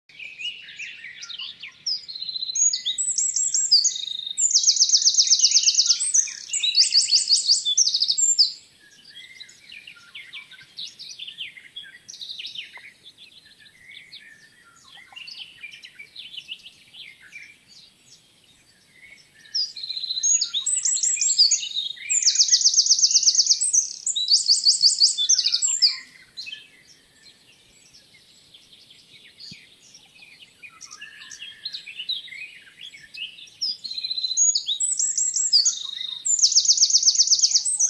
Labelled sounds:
Eurasian Wren (Troglodytes troglodytes)
- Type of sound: song
- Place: Brandenburg (near Tauche), Brandenburg, Germany
- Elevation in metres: 70
- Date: 2017-05-25 04:45